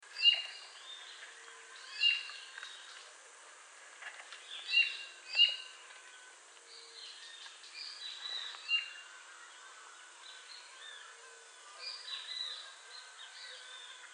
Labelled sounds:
Hauxwell's Thrush (Turdus hauxwelli)
- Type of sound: song
- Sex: male, uncertain
- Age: adult
- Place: Puerto Ballivian, Trinidad, Bolivia
- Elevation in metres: 150
- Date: 2021-11-10 17:44
- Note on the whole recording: not seen actually vocalizing, but seen in the immediate area; vesper calling (e.g., good after 4:47) from different distances until 5:20; vesper song from 5:30 (closer) to 8:15 (farther away)